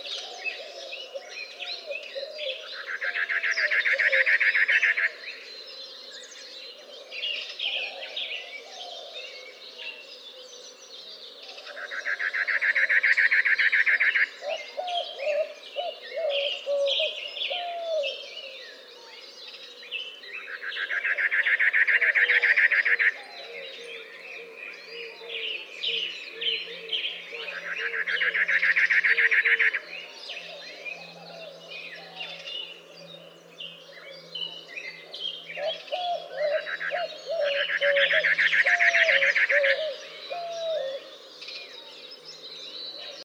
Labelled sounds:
Cactus Wren (Campylorhynchus brunneicapillus)
- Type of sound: song